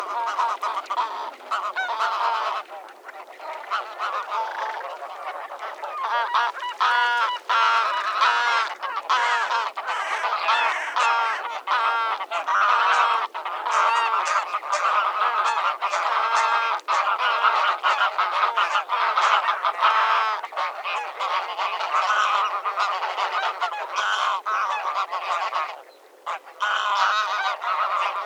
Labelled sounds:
Greylag Goose (Anser anser)
- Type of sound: alarm call, call
- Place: Chablais de Cudrefin, VD, Switzerland
- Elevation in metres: 420
- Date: 2022-10-18 10:00